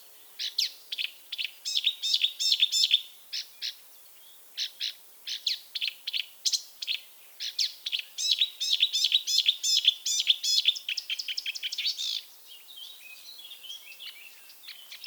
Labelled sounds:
Marsh Warbler (Acrocephalus palustris)